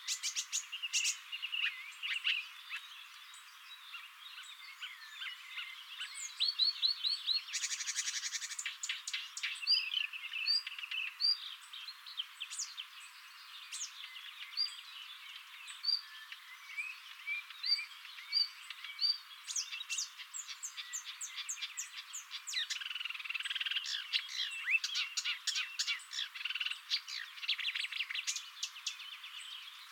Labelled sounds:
Marsh Warbler (Acrocephalus palustris)
- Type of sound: song